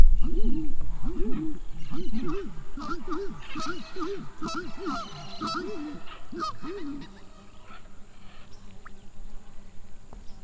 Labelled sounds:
Horned Screamer (Anhima cornuta)
- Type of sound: duet call
- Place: Cocha Blanca, Madre de Dios, PE, Bolivia
- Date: 2006-08-06
- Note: Habitat: Cocha edge. Weather: Clear, humid. Distance to observer: 60m. Id-ed by: Voice+sight. Sex of main vocalizer: ?. Number vocalizing: 2